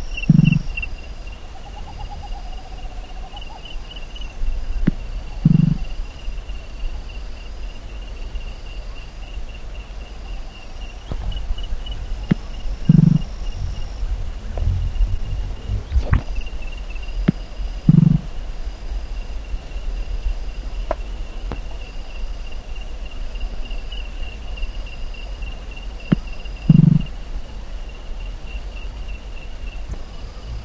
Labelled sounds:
White-winged Nightjar (Eleothreptus candicans)
- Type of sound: song